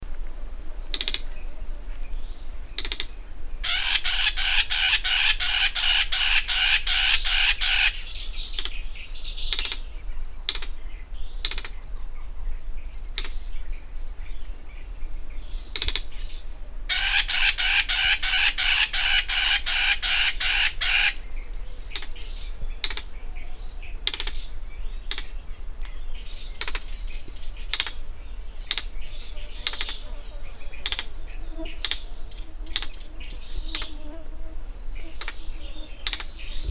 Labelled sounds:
Red-capped Coua (Coua ruficeps)
- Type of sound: call, bill snaps
- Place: Ampijoroa Station, Ankarafonsika NP, Mahajanga Prov., Madagascar
- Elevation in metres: 70
- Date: 2020-12-20 12:00